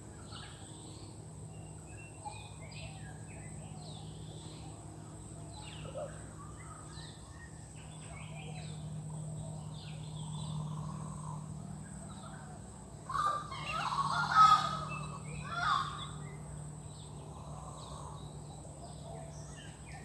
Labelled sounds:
Orange-footed Scrubfowl (Megapodius reinwardt)
- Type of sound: call